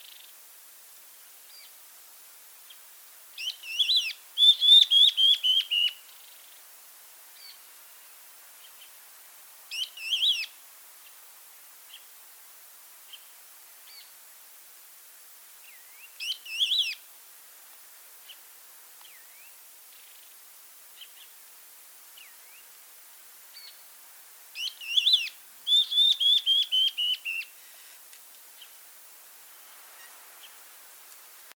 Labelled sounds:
Stripe-backed Antbird (Myrmorchilus strigilatus)
- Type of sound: song